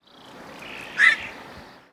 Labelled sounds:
Black-crowned Night Heron (Nycticorax nycticorax)
- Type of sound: flight call
- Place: El Condado (near El Rocío), Huelva, Andalusia, Spain
- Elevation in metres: 0
- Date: 2022-07-02 07:39